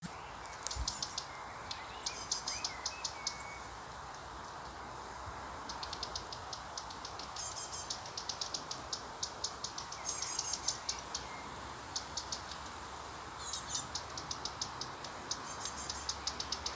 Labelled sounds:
Common Redstart (Phoenicurus phoenicurus)
- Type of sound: call
- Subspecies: phoenicurus
- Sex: male
- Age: adult
- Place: Svinninge, Österåker Municipality, Stockholms län, Sweden
- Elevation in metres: 30
- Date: 2023-06-25 12:11